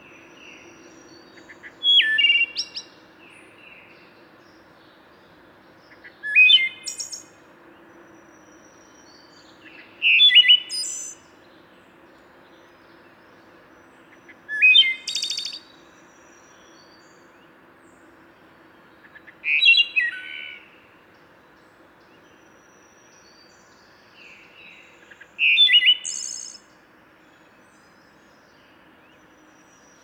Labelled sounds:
Wood Thrush (Hylocichla mustelina)
- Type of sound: song